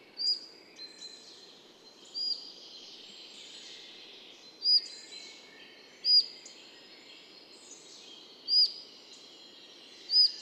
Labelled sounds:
Collared Flycatcher (Ficedula albicollis)